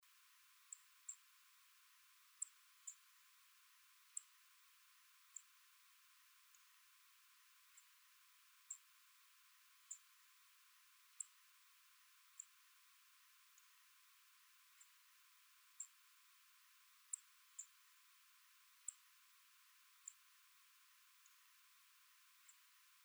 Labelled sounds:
Song Thrush (Turdus philomelos)
- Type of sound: call, flight call
- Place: Groesbeek, Groesbeek, Gelderland, Netherlands
- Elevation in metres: 20
- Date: 2013-10-05 08:00